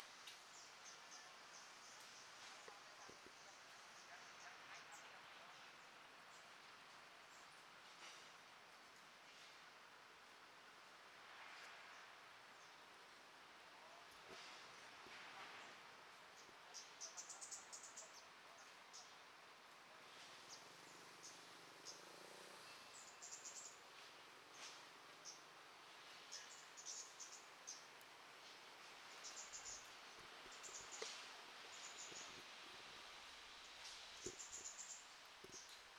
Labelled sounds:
Scarlet-headed Flowerpecker (Dicaeum trochileum)
- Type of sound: call
- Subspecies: trochileum
- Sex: male
- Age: adult
- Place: Lapangan Pancasila UGM (near Depok), Sleman Regency, Special Region of Yogyakarta, Indonesia
- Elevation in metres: 130
- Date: 2023-03-18 10:30
- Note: High pass filter at 1000 khz 12db, normalized to -3db. Habitat: urban park, 3 bird seen on a fruiting tree